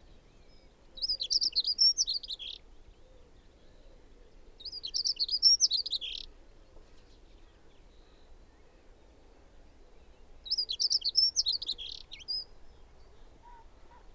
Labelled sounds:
Dunnock (Prunella modularis)
- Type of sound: song